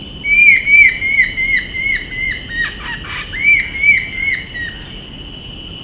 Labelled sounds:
Stork-billed Kingfisher (Pelargopsis capensis)
- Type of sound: call
- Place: Sungei Buloh Wetland Reseerve, Singapore
- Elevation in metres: 0
- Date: 2021-08-15 08:00